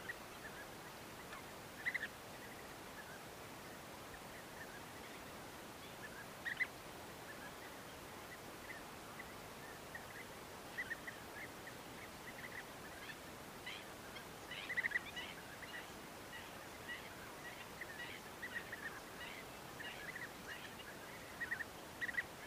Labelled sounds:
European Bee-eater (Merops apiaster)